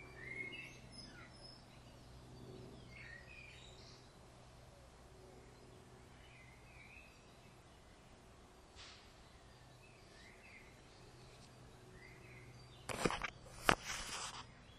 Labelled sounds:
Common Blackbird (Turdus merula)
- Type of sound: song